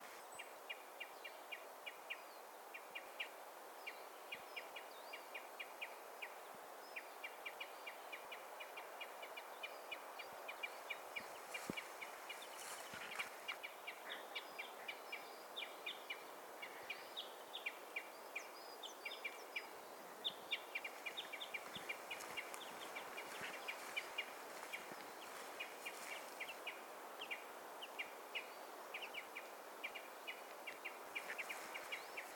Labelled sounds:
Red Crossbill (Loxia curvirostra)
- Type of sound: call
- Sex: male
- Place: Great Britain (near Glen Tanar), Aberdeenshire, Scotland, United Kingdom
- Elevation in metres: 280
- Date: 2020-03-19 10:00